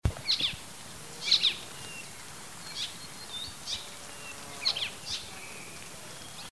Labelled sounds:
Hawaii Elepaio (Chasiempis sandwichensis)
- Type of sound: call
- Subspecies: ridgwayi
- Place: Hakalau NWR, E slope Mauna Kea, Hawai'i (Big Island), HA, United States
- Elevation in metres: 1900
- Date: 2007-03-25 14:20
- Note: Natural call in dense understory